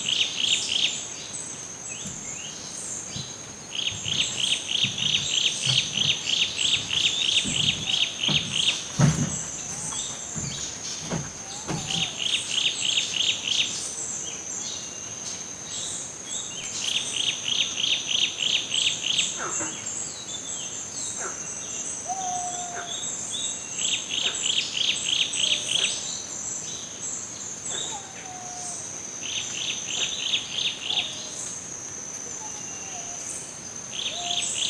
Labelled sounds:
Buff-throated Apalis (Apalis rufogularis)
- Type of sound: call
- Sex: male
- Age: adult
- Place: Djomo, Bayanga, Sangha-Mbare, Central African Republic
- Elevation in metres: 380
- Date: 2021-03-01 08:00